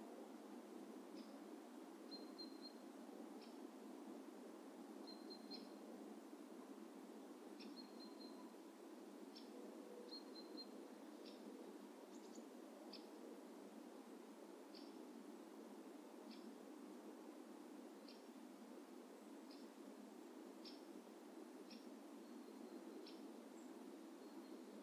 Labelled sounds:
Great Spotted Woodpecker (Dendrocopos major)
- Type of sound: alarm call